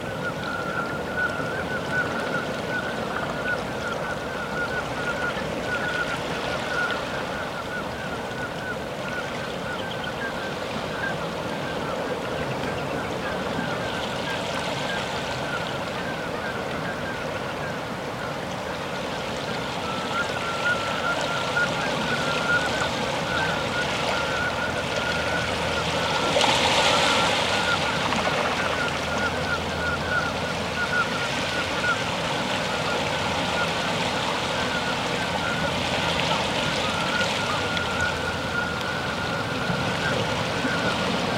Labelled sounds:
Common Scoter (Melanitta nigra)
- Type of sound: call
- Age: adult
- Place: Champeaux, Manche, Normandie, France
- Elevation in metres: 20
- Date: 2022-12-02 14:00